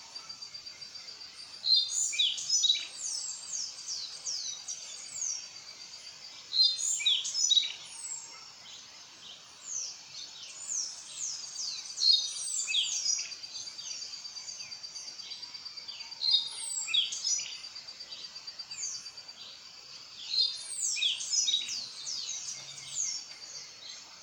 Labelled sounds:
Orange-billed Nightingale-Thrush (Catharus aurantiirostris)
- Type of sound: song